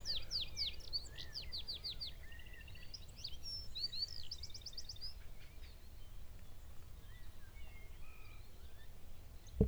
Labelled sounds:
Atlantic Canary (Serinus canaria)
- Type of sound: song
- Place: Pedro Miguel, Horta, Azores, Portugal
- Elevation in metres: 400
- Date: 2023-04-16 20:24